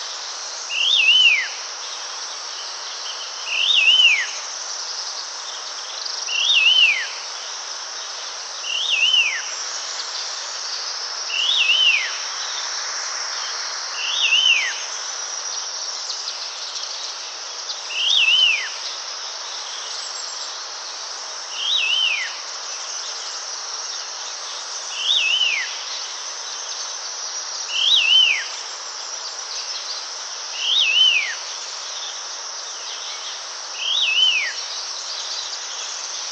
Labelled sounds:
Scaly Laughingthrush (Trochalopteron subunicolor)
- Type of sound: song